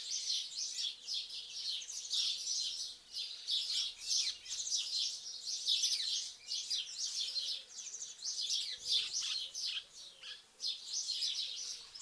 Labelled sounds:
House Sparrow (Passer domesticus)